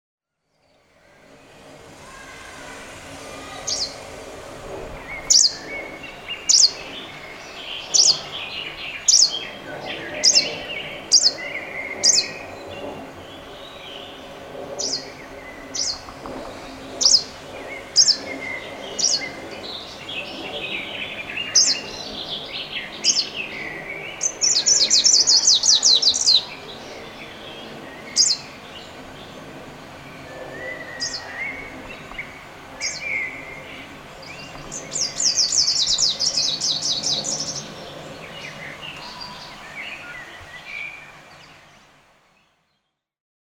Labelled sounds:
Greenish Warbler (Phylloscopus trochiloides)
- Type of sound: call, song
- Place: Soukka, Espoo, Uusimaa, Finland
- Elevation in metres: 20
- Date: 2014-05-30 17:00
- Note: Same bird as on XC180135. Bird spotted on a garden behind a tall hedge. Recorded with Sennheiser ME66/K6 & Olympus LS11. Edited with Adobe Audition. Only a small amount of hum reduction was used to tame the airplanes that keep flying over the location